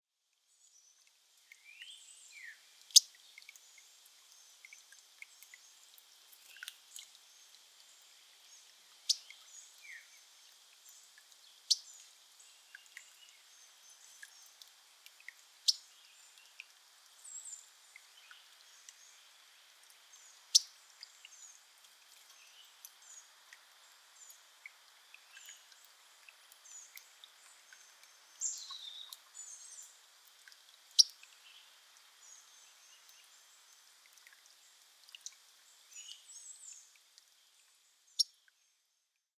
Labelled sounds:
Painted Bunting (Passerina ciris)
- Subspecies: ciris
- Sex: female
- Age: adult
- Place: Skidaway Island, Chatham County, GA USA, United States
- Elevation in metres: 5
- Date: 2021-05-31 10:30
- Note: This sound seems to be given primarily by the female. Maybe an alarm call as well. This was a t a millet feeder. There were no other Painted Buntings visible at the time